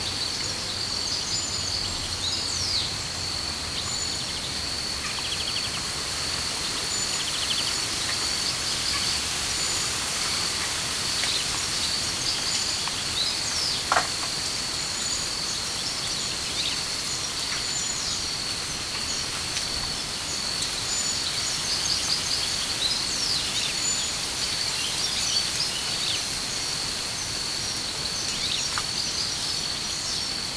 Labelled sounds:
European Goldfinch (Carduelis carduelis)
- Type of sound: call, song
- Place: Santiago (near Tavira), Tavira, Faro, Portugal
- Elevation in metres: 10
- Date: 2019-04-02 18:37